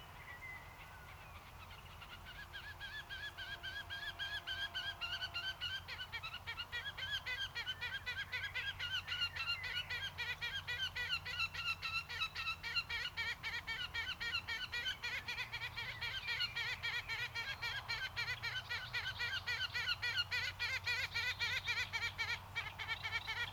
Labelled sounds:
Horned Grebe (Podiceps auritus)